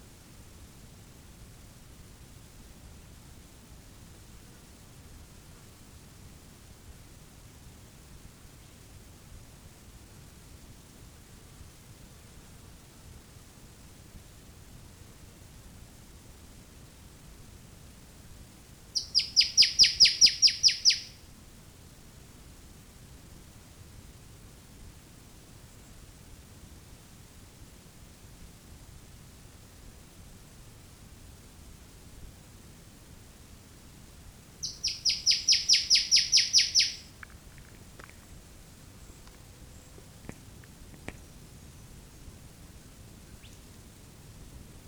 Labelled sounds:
Rufous Scrubbird (Atrichornis rufescens)
- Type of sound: song